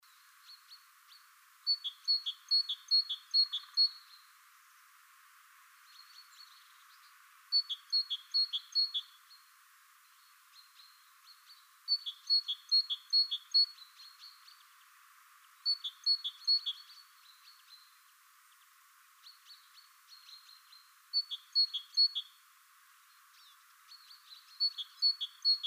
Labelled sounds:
Great Tit (Parus major)
- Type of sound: song
- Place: Kampina, Boxtel, Netherlands
- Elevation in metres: 7
- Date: 2011-03-05 11:40